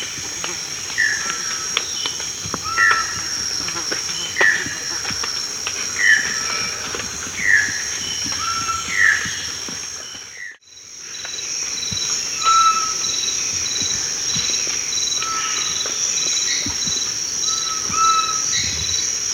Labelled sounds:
Large-headed Flatbill (Ramphotrigon megacephalum)